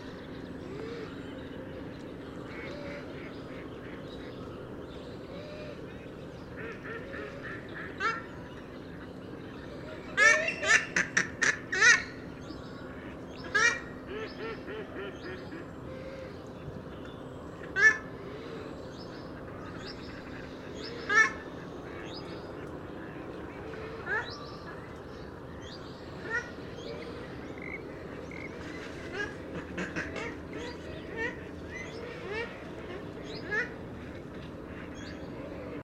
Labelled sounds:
Western Swamphen (Porphyrio porphyrio)
- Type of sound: call